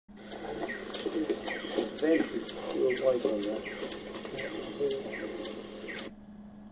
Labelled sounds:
Coppery Emerald (Chlorostilbon russatus)
- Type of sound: call
- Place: Lower Santa Marta mountains, Colombia
- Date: 2012-02-19 11:03
- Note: Lower level Santa Marta mountains, below El Dorado Lodge. Bird was perched in roadside shrubbery at about 3 meters. There is more information on this bird to come on a future update